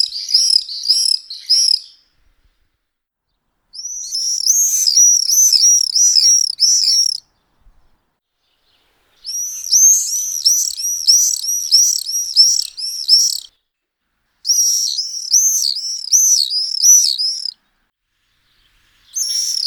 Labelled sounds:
Common Swift (Apus apus)